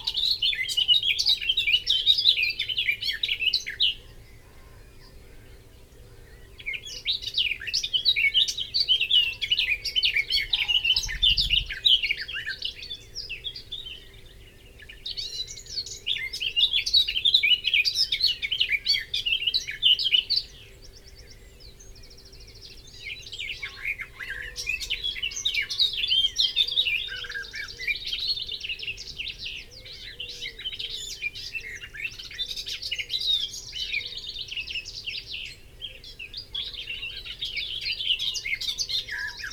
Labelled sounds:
Garden Warbler (Sylvia borin)
- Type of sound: song